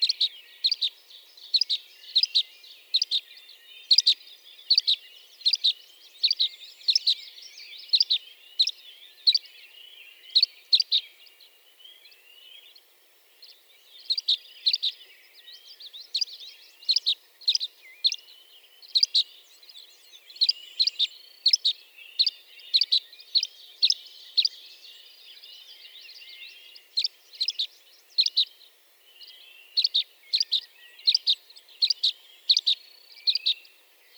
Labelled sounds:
Tree Swallow (Tachycineta bicolor)
- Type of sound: dawn song